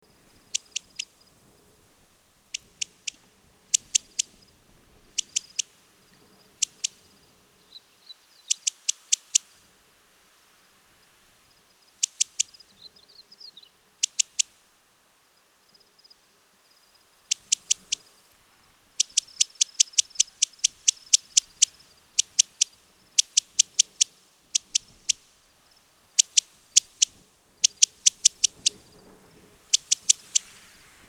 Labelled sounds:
Zitting Cisticola (Cisticola juncidis)
- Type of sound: call
- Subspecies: uropygialis
- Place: Awash National Park, Ethiopia
- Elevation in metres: 1000
- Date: 2014-12-24 16:30
- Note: calls from a bird perched on top of a short bush in mostly open, tall grassland